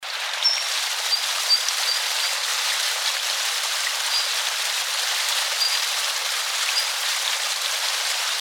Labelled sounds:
Slaty-backed Forktail (Enicurus schistaceus)
- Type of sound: call
- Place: Ta Nung Valley, Da Lat, Vietnam
- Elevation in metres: 1200
- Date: 2014-03-07 08:33